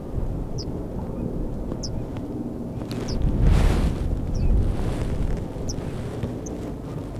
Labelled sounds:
Yellowhammer (Emberiza citrinella)
- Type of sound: flight call
- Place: New Forest District (near Warren Beach), Hampshire, England, United Kingdom
- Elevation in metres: 0
- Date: 2024-01-11 09:00
- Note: I believe this is a Yellowhammer calling as it flew over but Reed Bunting is MUCH more common here, can anyone confirm the ID for me, thank you